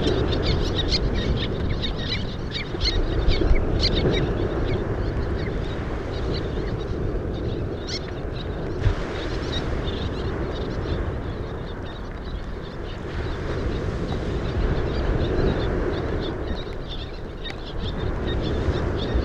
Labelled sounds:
Little Tern (Sternula albifrons)
- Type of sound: call